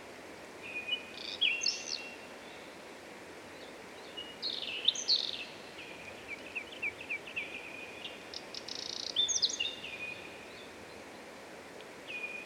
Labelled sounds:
Whinchat (Saxicola rubetra)
- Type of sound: song